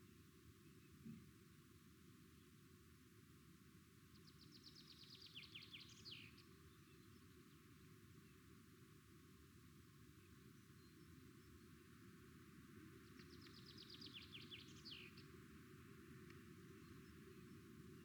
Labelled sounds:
Common Chaffinch (Fringilla coelebs)